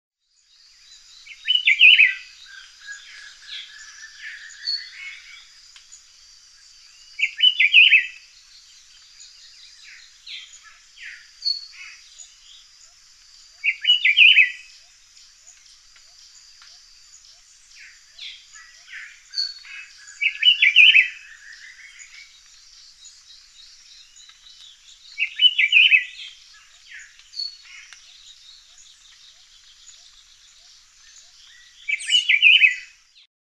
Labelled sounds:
Rufous-browed Peppershrike (Cyclarhis gujanensis)
- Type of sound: song
- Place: Villa Lola area, Bolivar, Venezuela
- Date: 2002-07-24 06:30
- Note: ID certainty 100%. (Archiv. tape 152 side A track 3 seq. A)